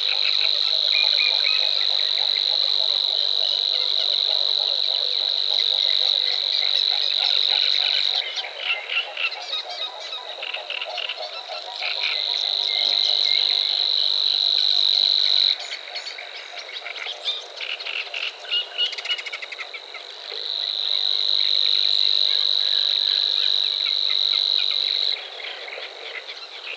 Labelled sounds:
Savi's Warbler (Locustella luscinioides)
- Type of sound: song